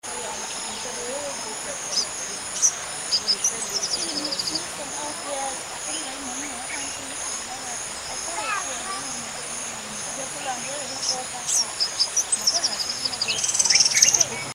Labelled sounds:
Olive-bellied Sunbird (Cinnyris chloropygius)
- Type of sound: song
- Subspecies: chloropygius
- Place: Boseme Inn, Mundemba, Cameroon
- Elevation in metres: 100
- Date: 2012-03-28
- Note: Singing from a palm but quietly, two people talking on a bench close to where I was recording